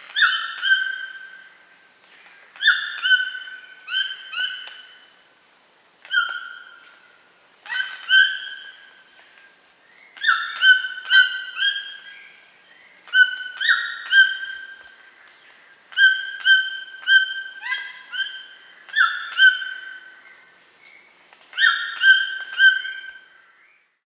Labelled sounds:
White-throated Toucan (Ramphastos tucanus)
- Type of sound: call